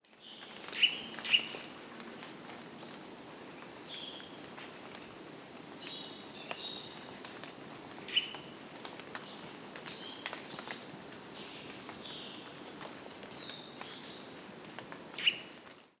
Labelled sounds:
Eurasian Nuthatch (Sitta europaea)
- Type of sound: call
- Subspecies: rubiginosa
- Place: Naharkhoran trail, Gorgan, Golestan Province, Iran
- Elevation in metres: 950
- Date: 2019-11-23 10:45